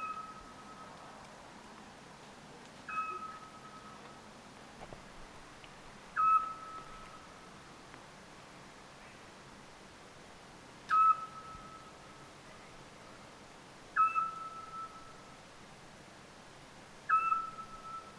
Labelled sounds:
Eurasian Scops Owl (Otus scops)
- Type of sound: song